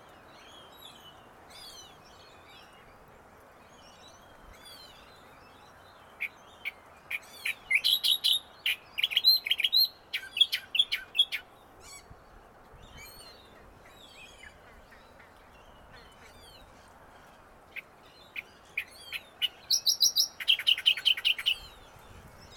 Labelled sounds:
Australian Reed Warbler (Acrocephalus australis)
- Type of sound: song